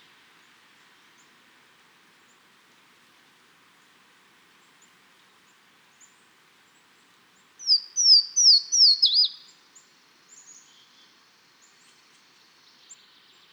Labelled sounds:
Louisiana Waterthrush (Parkesia motacilla)
- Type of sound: song